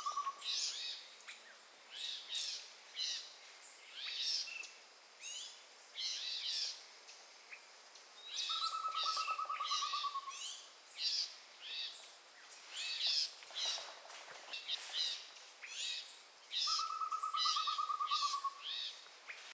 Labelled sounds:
Amazonian Pygmy Owl (Glaucidium hardyi)
- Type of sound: song